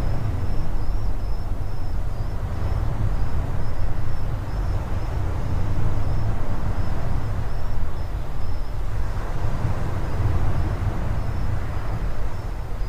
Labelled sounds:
White-rumped Swift (Apus caffer)